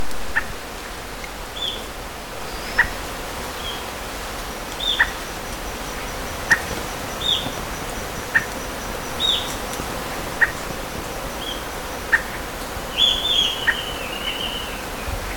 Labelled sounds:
Rio Branco Antbird (Cercomacra carbonaria)
- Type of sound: call
- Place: North of Lethem, Guyana
- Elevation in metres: 80
- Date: 2012-10-24 08:00